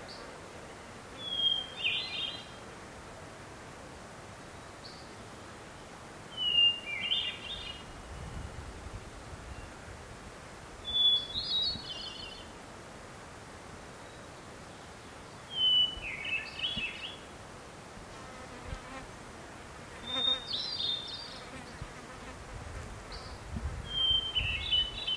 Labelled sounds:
Hermit Thrush (Catharus guttatus)
- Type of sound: song